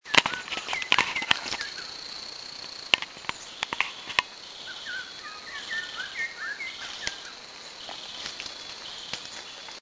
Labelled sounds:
Rwenzori Hill Babbler (Sylvia atriceps)
- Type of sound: song
- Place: Nyungwe Forest, Rwanda
- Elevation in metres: 2300
- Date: 2010-01-24 15:00